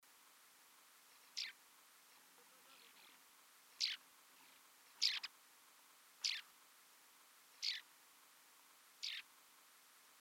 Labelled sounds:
Turkestan Short-toed Lark (Alaudala heinei)
- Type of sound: flight call
- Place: سكاكا, منطقة الجوف NNE of Al Shalbub Sakaka, Saudi Arabia
- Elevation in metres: 700
- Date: 2021-12-10 08:22